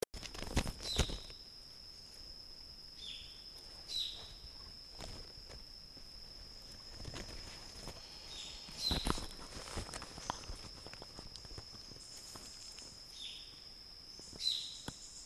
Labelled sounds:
Immaculate Antbird (Myrmeciza immaculata)
- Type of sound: Single note calls, male song and female song
- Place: Santa Cecilia, Serrania de San Lucas, Colombia
- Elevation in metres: 1550
- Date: 2010-01-09 09:00